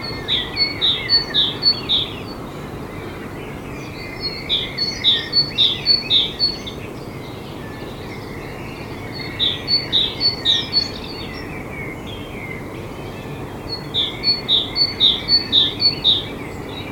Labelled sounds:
Great Tit (Parus major)